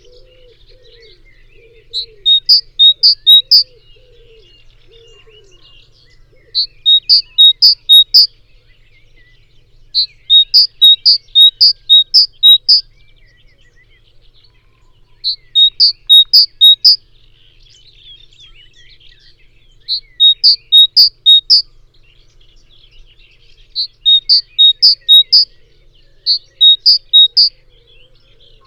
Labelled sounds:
Great Tit (Parus major)
- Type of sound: song